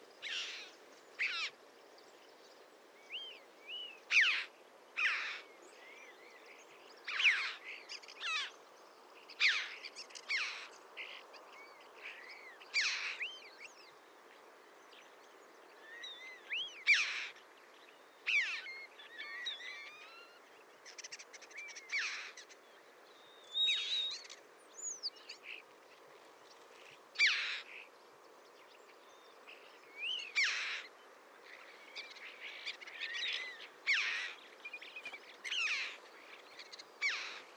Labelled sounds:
Red-billed Chough (Pyrrhocorax pyrrhocorax)
- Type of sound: flight call
- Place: Ouessant, Finistère, Bretagne, France
- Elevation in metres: 20
- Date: 2020-08-16 09:00